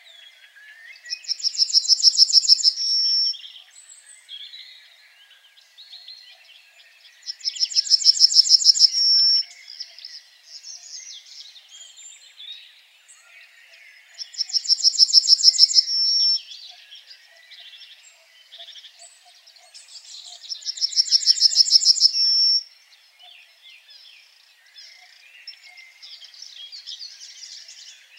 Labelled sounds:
Yellowhammer (Emberiza citrinella)
- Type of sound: song